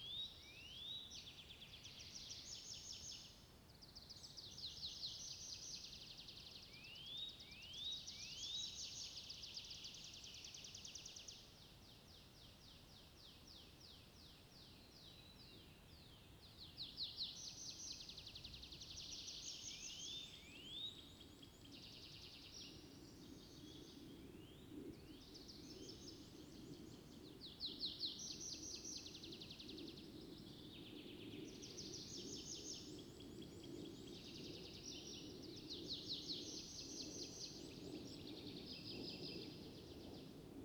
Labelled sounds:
Tree Pipit (Anthus trivialis)
- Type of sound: song